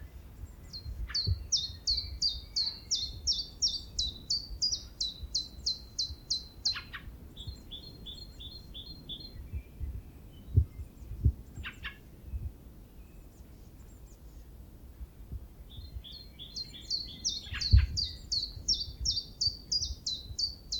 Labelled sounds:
Common Chiffchaff (Phylloscopus collybita)
- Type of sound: song
- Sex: male
- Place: Skeievatnet, Bergen, Vestland, Norway
- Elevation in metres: 20
- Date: 2021-05-01 09:30